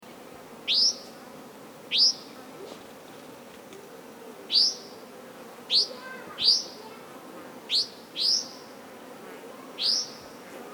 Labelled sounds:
Baglafecht Weaver (Ploceus baglafecht)
- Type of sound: call
- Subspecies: reichenowi
- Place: Nykaweri Forest, Narok County, Kenya
- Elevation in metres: 1800
- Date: 2017-03-24 12:30